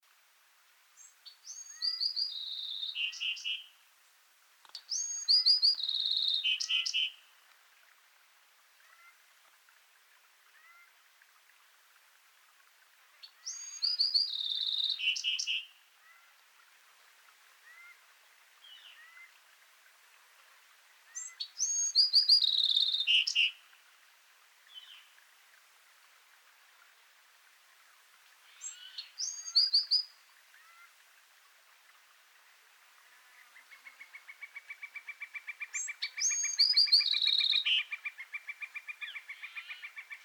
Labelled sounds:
Bewick's Wren (Thryomanes bewickii)
- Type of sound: song
- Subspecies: eremophilus
- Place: Haiwee Creek, Inyo County, United States
- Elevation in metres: 1500
- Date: 2000-06-15 06:30
- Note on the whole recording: individual No 2 recorded on this date